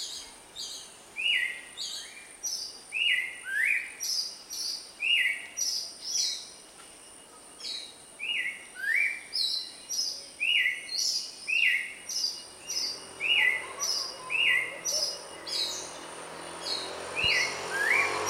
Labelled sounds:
Sao Tome Thrush (Turdus olivaceofuscus)
- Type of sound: song